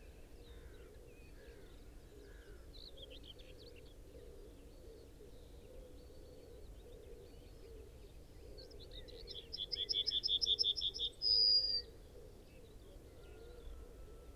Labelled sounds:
Yellowhammer (Emberiza citrinella)
- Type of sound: song